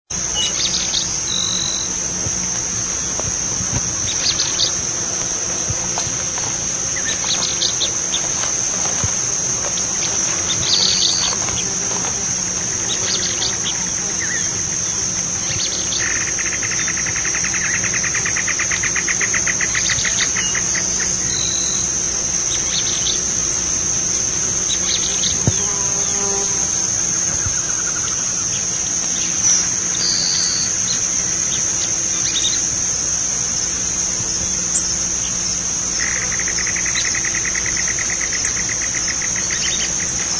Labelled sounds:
Mouse-colored Tyrannulet (Phaeomyias murina)
- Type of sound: song
- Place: Serra da Passira, Passira, Pernambuco, Brazil
- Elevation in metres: 260
- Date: 2006-08-06 08:50